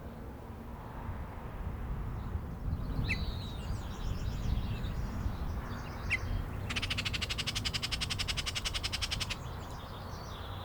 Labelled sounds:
Bullock's Oriole (Icterus bullockii)
- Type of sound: call